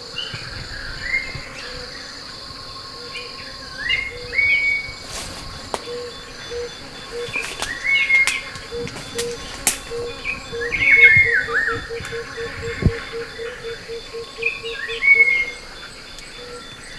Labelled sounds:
Tanzanian Illadopsis (Illadopsis distans)